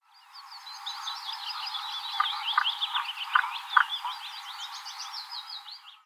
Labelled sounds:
Carrion Crow (Corvus corone)
- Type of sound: call, flight call
- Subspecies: corone
- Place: Germany Fiel-Sued, Dithmarschen, Schleswig-Holstein, Germany
- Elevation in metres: 0
- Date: 2013-04-25 18:20